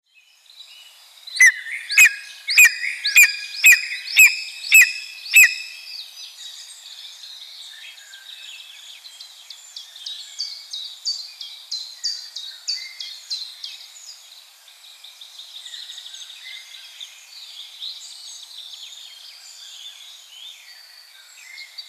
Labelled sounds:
Lesser Spotted Eagle (Clanga pomarina)
- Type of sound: call
- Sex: female
- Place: Madonas novads, Vidzeme, Latvia
- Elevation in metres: 100
- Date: 2016-05-31 09:49
- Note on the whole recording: Female(?) calling at nest Recorded from webcam Lesser spotted eagle (Mazais erglis) 2 Madonas novads, Vidzeme, Latvia